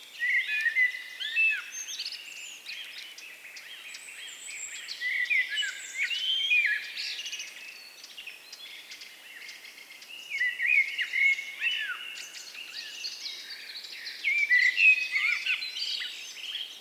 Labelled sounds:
Common Blackbird (Turdus merula)
- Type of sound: song